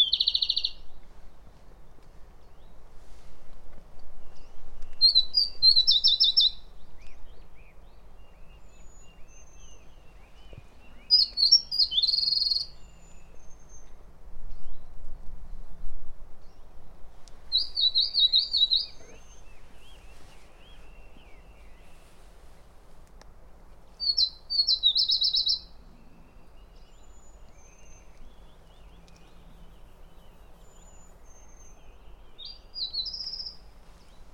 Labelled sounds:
White-spectacled Warbler (Phylloscopus intermedius)
- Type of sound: song